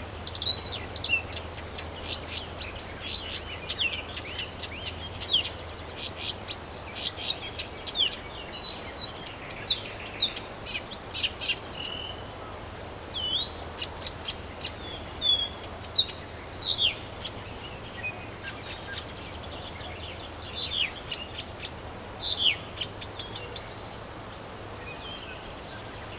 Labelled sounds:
Blyth's Reed Warbler (Acrocephalus dumetorum)
- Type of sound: song